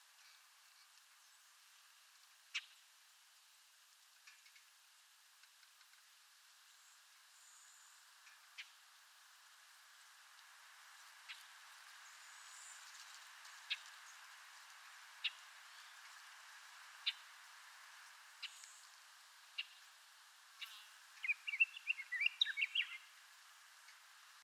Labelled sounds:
Scott's Oriole (Icterus parisorum)